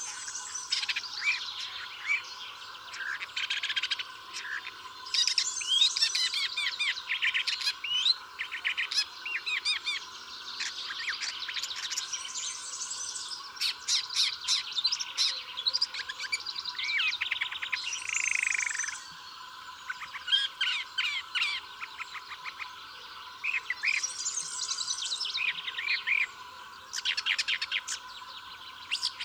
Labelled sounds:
Woodchat Shrike (Lanius senator)
- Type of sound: song